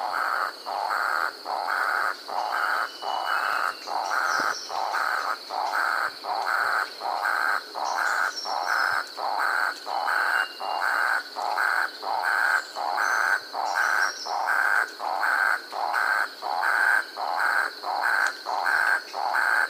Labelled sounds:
White-striped Forest Rail (Rallicula leucospila)
- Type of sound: song
- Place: Arfak Mountains, Indonesia
- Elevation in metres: 1600
- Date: 2009-08-13